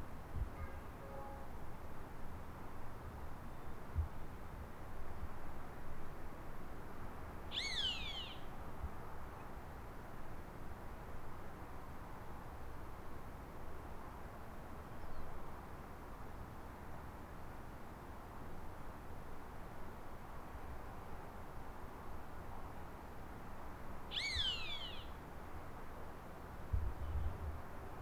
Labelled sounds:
Roadside Hawk (Rupornis magnirostris)
- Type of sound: call